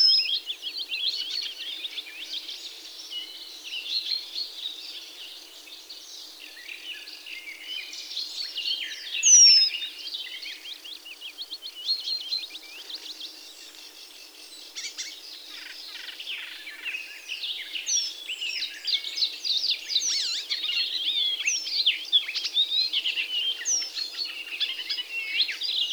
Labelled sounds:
Eurasian Penduline Tit (Remiz pendulinus)